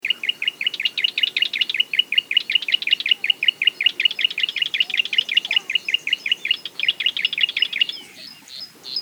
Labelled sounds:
Bar-throated Apalis (Apalis thoracica)
- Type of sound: duet, song
- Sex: female, male
- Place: West Coast National Park, West Coast DC, Western Cape, South Africa
- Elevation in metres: 50
- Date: 2017-08-11 09:30
- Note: A duet between a pair of apalises in dense coastal strandveld. The sharp clicking sound is one bird, the knocking another. Towards the end of the clip there is a raspy sound which is a Karoo Prinia. This intrusive little meddler immediately flew in when the apalises started calling, and added its own voice to the medley. It eventually chased off the apalises. Presumably there is some competition for resources between these two co-occurring insectivorous passerines